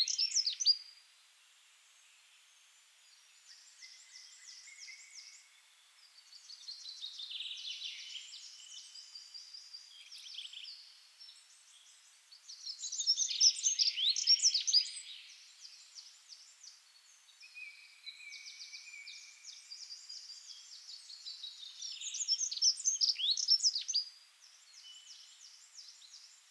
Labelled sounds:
Dunnock (Prunella modularis)
- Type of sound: song